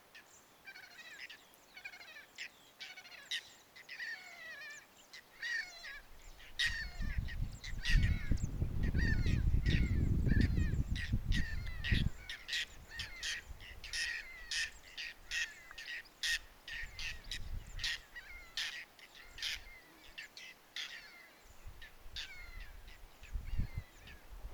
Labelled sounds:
Whiskered Tern (Chlidonias hybrida)
- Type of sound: flight call
- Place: Marjal dels Moros (Sagunt), Valencia, Comunidad Valenciana, Spain
- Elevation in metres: 0
- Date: 2020-06-03 09:52
- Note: Grupo alimentándose de insectos junto a varios ejemplares de Chroicocephalus ridibundus. Entorno compuesto por rastrojos rodeados por Phragmites y Tamarix. Sin editar